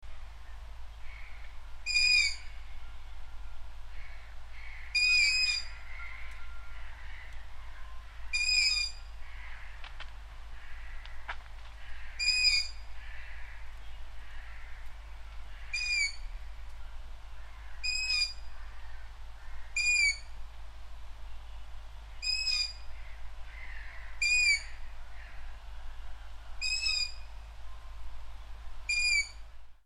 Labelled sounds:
Long-eared Owl (Asio otus)
- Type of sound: begging call
- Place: Nojanmaanlahti, Savonlinna, Finland
- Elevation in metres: 80
- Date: 1986-06-12